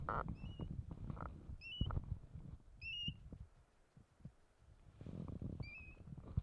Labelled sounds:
European Golden Plover (Pluvialis apricaria)
- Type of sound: flight call
- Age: adult
- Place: Hallival, Isle of Rum, Scotland, United Kingdom
- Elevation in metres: 550
- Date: 2021-04-10 10:10